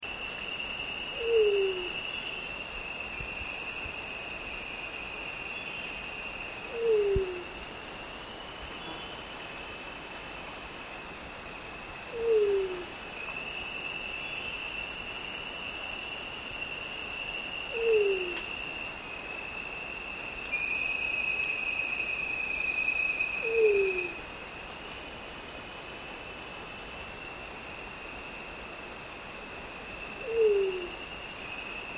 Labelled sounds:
Russet-crowned Quail-Dove (Zentrygon goldmani)
- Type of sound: call
- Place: cloud forest above Pirre Camp, Cerro Pirre, Darien, Panama
- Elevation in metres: 1350
- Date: 2009-06-26 7:00